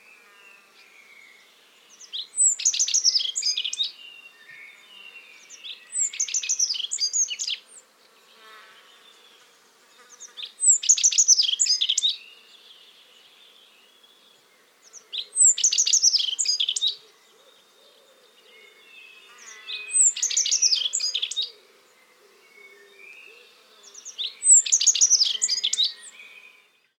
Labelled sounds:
Rock Bunting (Emberiza cia)
- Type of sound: song